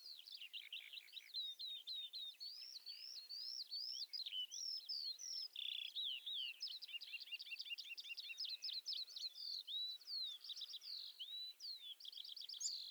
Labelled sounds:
Eurasian Skylark (Alauda arvensis)
- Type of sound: song